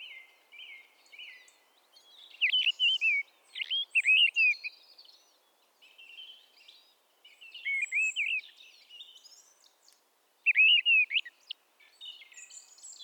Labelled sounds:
Mistle Thrush (Turdus viscivorus)
- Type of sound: song